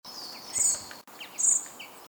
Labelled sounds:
Common Blackbird (Turdus merula)
- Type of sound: call, trill call
- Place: Hardtwald, Karlsruhe, Baden-Württemberg, Germany
- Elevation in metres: 115
- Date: 2009-12-26 15:57